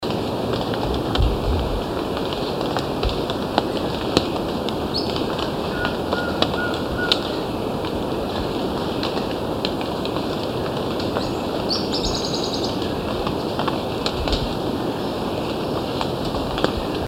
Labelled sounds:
Rufous-browed Tyrannulet (Phylloscartes superciliaris)
- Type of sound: song
- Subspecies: griseocapillus
- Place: Morona-Santiago: w-slope Cord. de Cutucú, Ecuador
- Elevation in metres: 1230
- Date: 2002-08-21 07:00